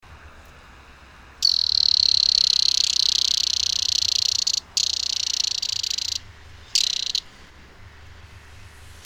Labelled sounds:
Cactus Canastero (Pseudasthenes cactorum)
- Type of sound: song
- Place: Nazca-Cuzco Highway, 23.5km east of Nazca, Nazca, Peru
- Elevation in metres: 1470
- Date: 2011-03-30 12:50